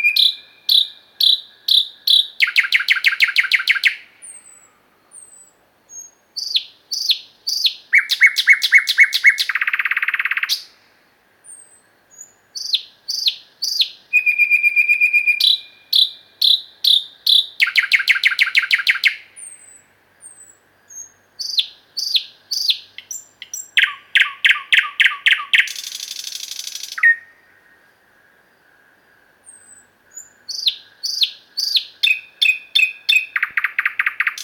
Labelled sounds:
Thrush Nightingale (Luscinia luscinia)
- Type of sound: song